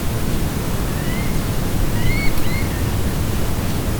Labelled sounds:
Little Grebe (Tachybaptus ruficollis)
- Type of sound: call
- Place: Amersfoort, Amersfoort, Utrecht, Netherlands
- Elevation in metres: 10
- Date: 2019-05-31 03:20